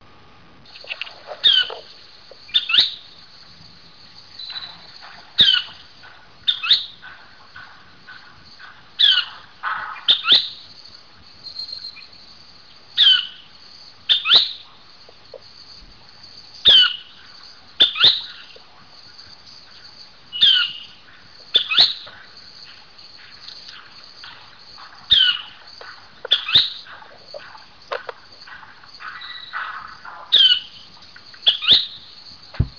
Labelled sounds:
Plain-crowned Spinetail (Synallaxis gujanensis)
- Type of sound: song
- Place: Explorer Inn - Tambopata Peru, Peru